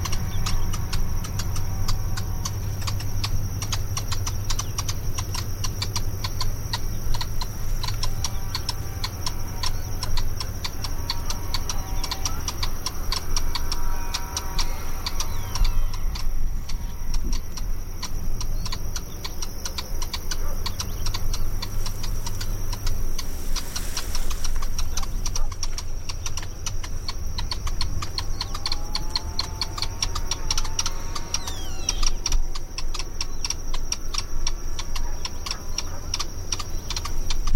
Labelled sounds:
Curve-billed Reedhaunter (Limnornis curvirostris)
- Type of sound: call